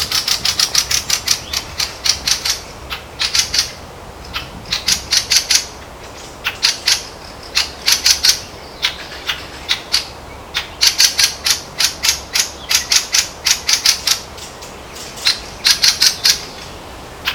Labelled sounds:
Fieldfare (Turdus pilaris)
- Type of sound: alarm call